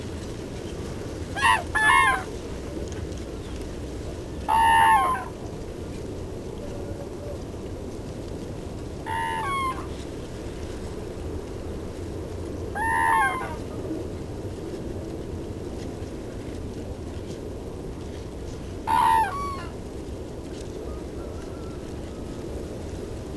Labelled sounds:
Common Crane (Grus grus)
- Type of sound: call
- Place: Braccagni, Grosseto, Italy
- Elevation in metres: 30
- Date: 2008-02-08
- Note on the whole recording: calls from a feeding flock